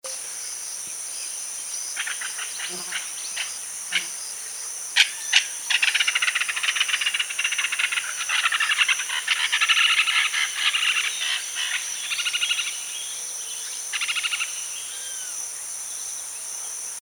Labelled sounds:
Ringed Kingfisher (Megaceryle torquata)
- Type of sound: call
- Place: Reserva Ecológica de Guapi Açu (REGUA), RJ, Brazil
- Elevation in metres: 30
- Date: 2017-11-04 17:30
- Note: Two birds chasing each other over a wetland, about 80ft away